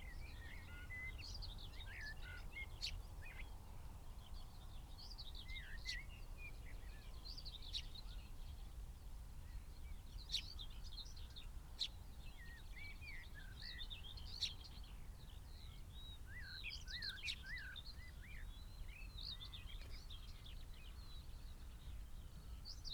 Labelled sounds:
Common Whitethroat (Curruca communis)
- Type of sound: song